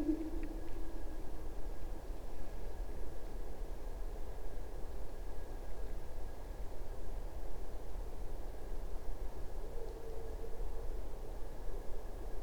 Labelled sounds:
Ural Owl (Strix uralensis)
- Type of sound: song